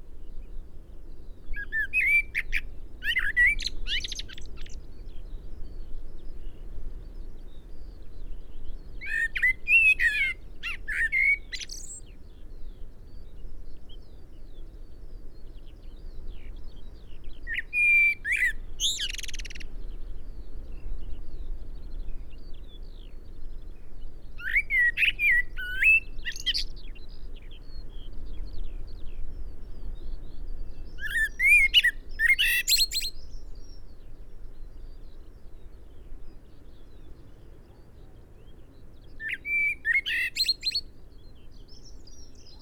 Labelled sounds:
Common Blackbird (Turdus merula)
- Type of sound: song